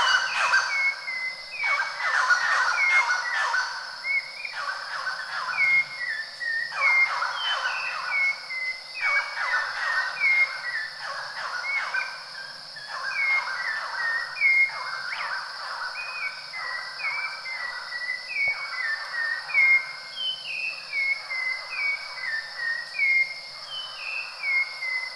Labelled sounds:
Cocoa Thrush (Turdus fumigatus)
- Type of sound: song